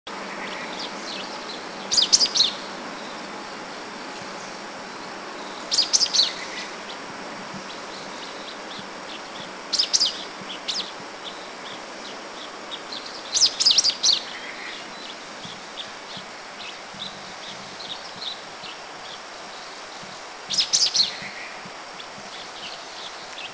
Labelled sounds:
Black Bulbul (Hypsipetes leucocephalus)
- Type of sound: call
- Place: Huisan Forest Reserve, Taiwan
- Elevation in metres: 600
- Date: 2009-04-10 08:30